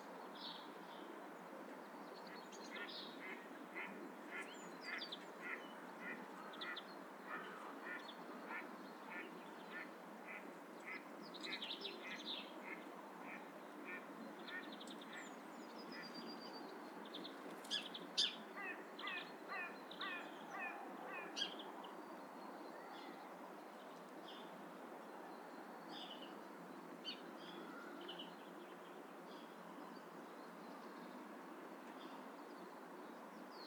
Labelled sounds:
House Sparrow (Passer domesticus)
- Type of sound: call